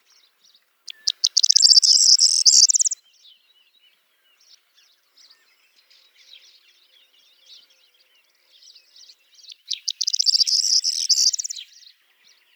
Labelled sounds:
Corn Bunting (Emberiza calandra)
- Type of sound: song
- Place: Montiano, Grosseto, Italy
- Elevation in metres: 180
- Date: 2012-04-28 05:45